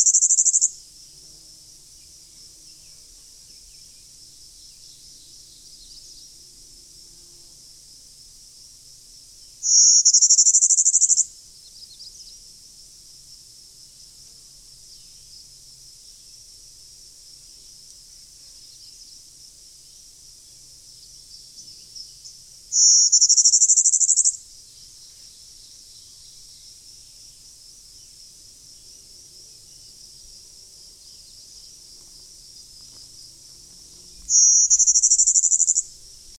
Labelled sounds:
Golden-winged Warbler (Vermivora chrysoptera)
- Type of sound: song